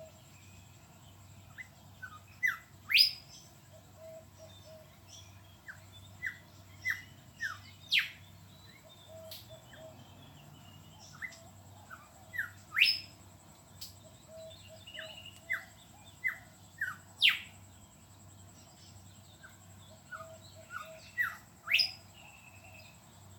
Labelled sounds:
Mangrove Golden Whistler (Pachycephala melanura)
- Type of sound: dawn song